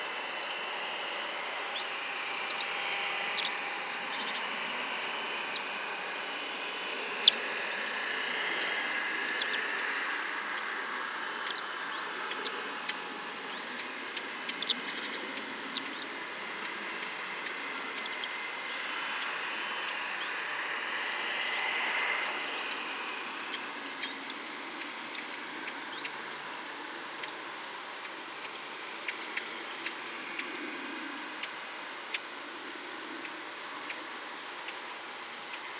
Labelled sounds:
White Wagtail (Motacilla alba)
- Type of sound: call, flight call
- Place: Buc, Yvelines, Île-de-France, France
- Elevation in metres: 150
- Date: 2019-09-07 07:00